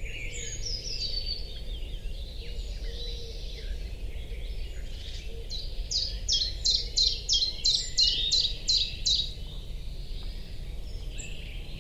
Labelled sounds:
Common Chiffchaff (Phylloscopus collybita)
- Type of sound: song